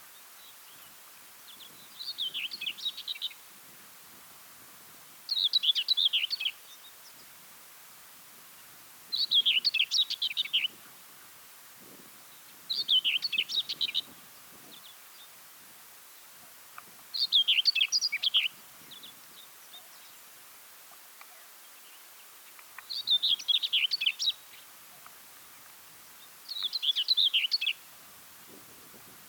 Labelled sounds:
Common Whitethroat (Curruca communis)
- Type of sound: song